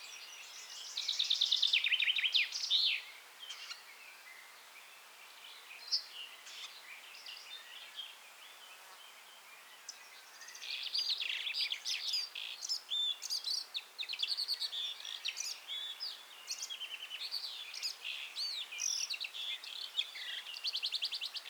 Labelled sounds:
Red-backed Shrike (Lanius collurio)